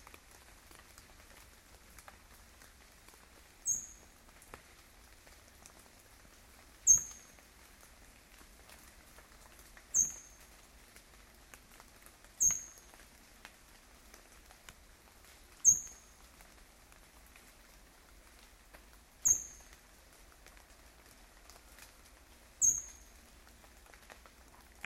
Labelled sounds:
Yellowish Flycatcher (Empidonax flavescens)
- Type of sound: call